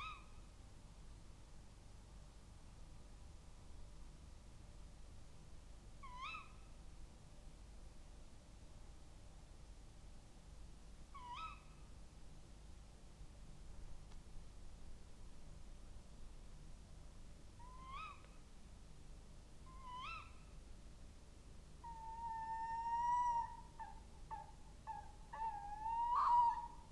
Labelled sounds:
Tawny Owl (Strix aluco)
- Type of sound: call